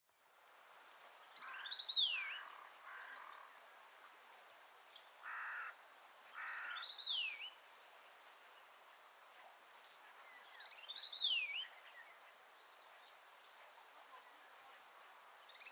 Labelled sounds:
Streaked Laughingthrush (Trochalopteron lineatum)
- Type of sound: subsong
- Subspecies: bilkevitchi
- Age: adult
- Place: Rushon, Vilojati Muxtori Kūhistoni Badaxşon, Tajikistan
- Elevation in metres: 2000
- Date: 2022-06-19 09:00